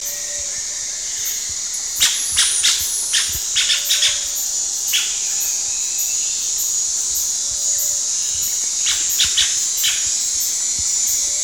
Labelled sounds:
Red-rumped Cacique (Cacicus haemorrhous)
- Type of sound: call
- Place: Rio Grande area, Bolivar 100 -, Venezuela
- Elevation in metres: 400
- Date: 1994-04-17